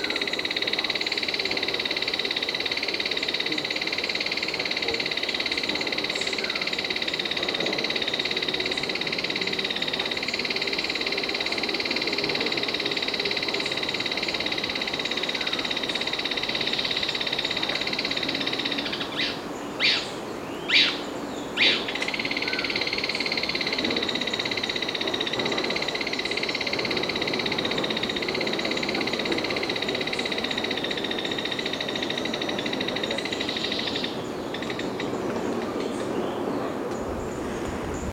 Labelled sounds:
Pale-browed Treehunter (Cichlocolaptes leucophrus)
- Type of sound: song